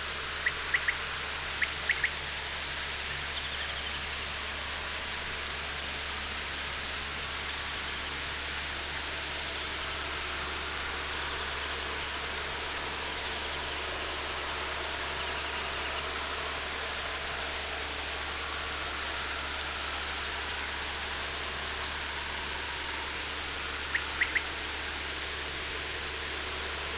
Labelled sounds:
Common Quail (Coturnix coturnix)
- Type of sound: song